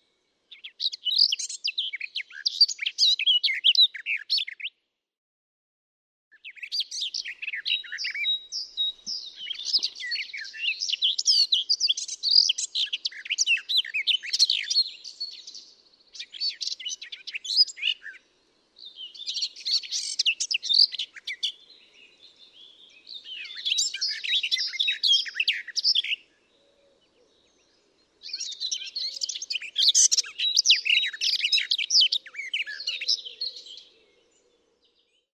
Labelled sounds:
Garden Warbler (Sylvia borin)
- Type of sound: song